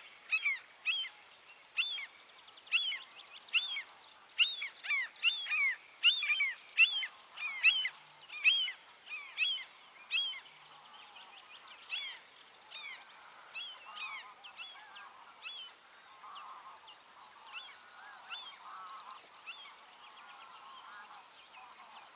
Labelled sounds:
Common Gull (Larus canus)
- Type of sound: alarm call